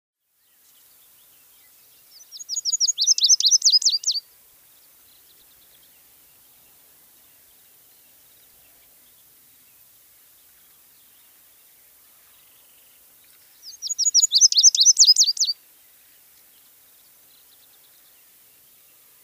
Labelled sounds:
Lazuli Bunting (Passerina amoena)
- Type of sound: song
- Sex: male
- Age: adult
- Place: Proctor Valley Rd, San Diego County, California, United States
- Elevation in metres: 170
- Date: 2020-05-14 07:03